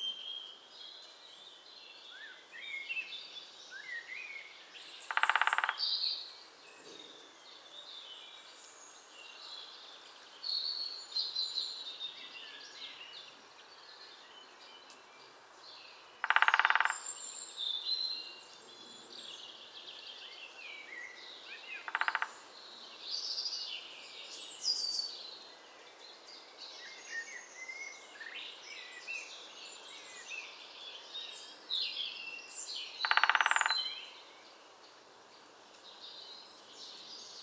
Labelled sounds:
Great Spotted Woodpecker (Dendrocopos major)
- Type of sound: drumming